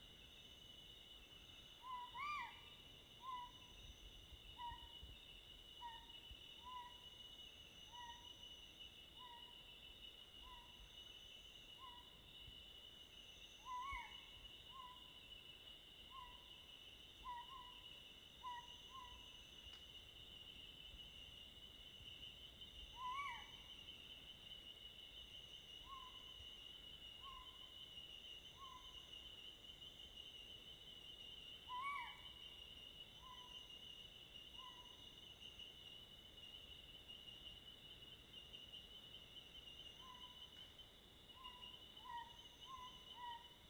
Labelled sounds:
Sao Tome Scops Owl (Otus hartlaubi)